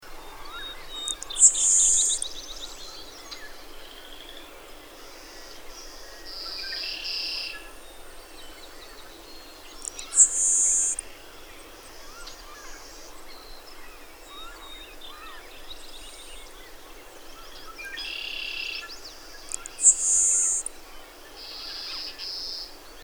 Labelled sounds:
LeConte's Sparrow (Ammospiza leconteii)
- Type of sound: song
- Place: 3 km south of Fishing Lake, SK, Canada
- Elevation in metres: 3
- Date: 2013-05-19 08:24